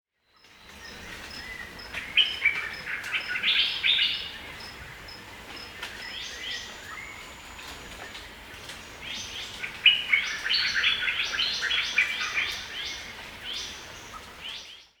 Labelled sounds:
Stripe-throated Bulbul (Pycnonotus finlaysoni)
- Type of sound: song
- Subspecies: eous
- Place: Kaeng Krachan National Park, Ban Krang, KM 15-18, Phetchaburi, Thailand
- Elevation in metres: 320
- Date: 2017-12-11 07:30